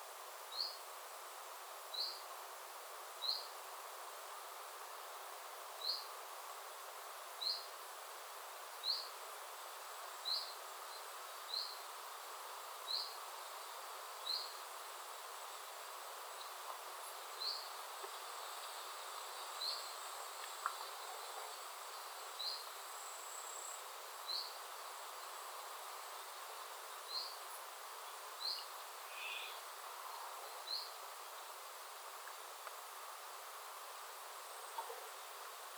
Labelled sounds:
Common Chiffchaff (Phylloscopus collybita)
- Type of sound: call